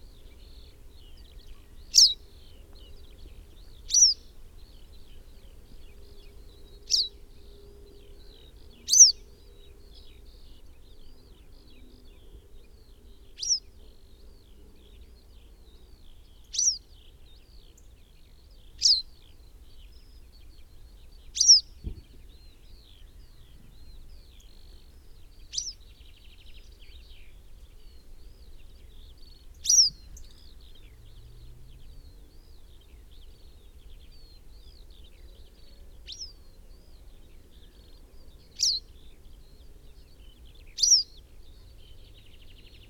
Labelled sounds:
Western Yellow Wagtail (Motacilla flava)